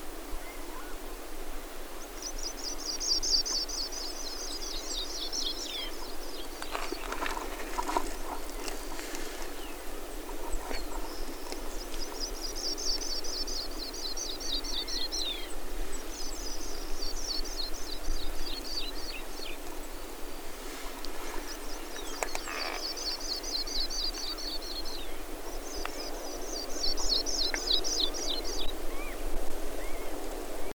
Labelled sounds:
Sprague's Pipit (Anthus spragueii)
- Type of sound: song